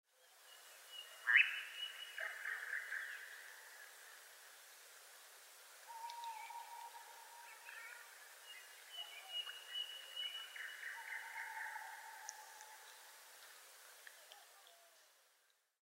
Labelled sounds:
European Nightjar (Caprimulgus europaeus)
- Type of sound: call
- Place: Lümanda vald, Saaremaa, Estonia
- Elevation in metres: 0
- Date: 2017-05-19 21:15
- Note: Only one call recorded. Recorded from webcam Beaver (Kobras), Lümanda vald, Saaremaa, Estonia